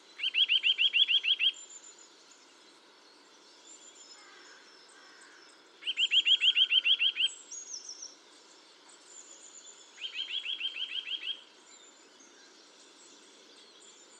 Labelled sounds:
Eurasian Nuthatch (Sitta europaea)
- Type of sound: song
- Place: Raizeux, Yvelines, Île-de-France, France
- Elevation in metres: 130
- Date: 2021-02-14 08:00